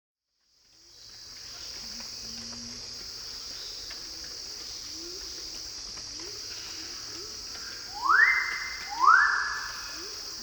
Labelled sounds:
Magnificent Riflebird (Ptiloris magnificus)
- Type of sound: song
- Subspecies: magnificus
- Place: near Malagufuk, Klasow Valley, Sorong, Papua Barat, Indonesia
- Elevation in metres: 100
- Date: 2019-08-19 16:00